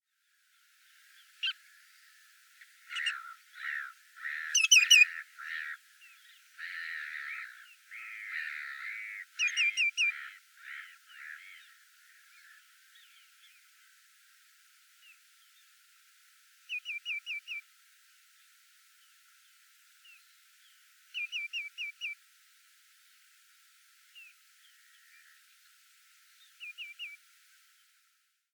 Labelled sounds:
Common Greenshank (Tringa nebularia)
- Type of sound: call
- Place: Helmsand, Elpersbüttel, Dithmarschen, Germany
- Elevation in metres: 0
- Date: 2012-08-21
- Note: Flying over the wadden sea. The first two short calls might be from another bird!